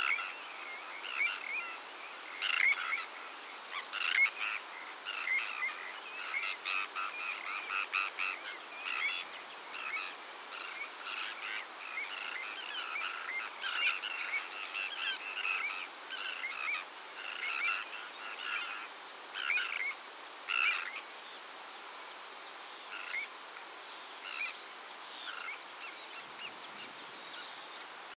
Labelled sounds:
Sandwich Tern (Thalasseus sandvicensis)
- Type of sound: flight call